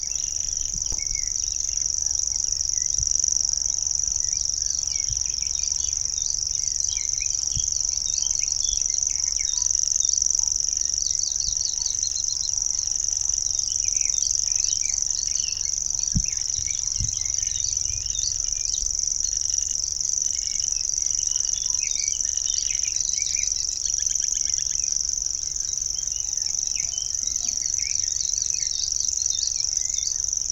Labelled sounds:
Common Grasshopper Warbler (Locustella naevia)
- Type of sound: song, garden warbler, luscinia luscinia, savi´s warbler
- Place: Uppsala, Uppsala län, Sweden
- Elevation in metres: 10
- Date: 2021-05-22 08:00